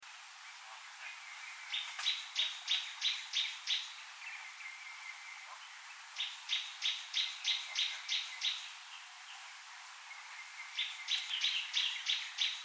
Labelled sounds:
Grey-backed Camaroptera (Camaroptera brevicaudata)
- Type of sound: call
- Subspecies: griseigula
- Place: Gwassi Hills, Kenya
- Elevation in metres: 1900
- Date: 2014-11-02 08:00